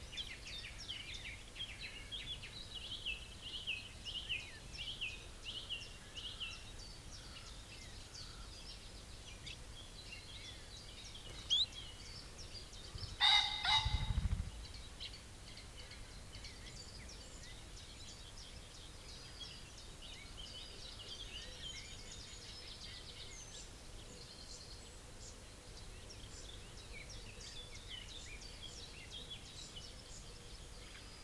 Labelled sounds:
Common Chiffchaff (Phylloscopus collybita)
- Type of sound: call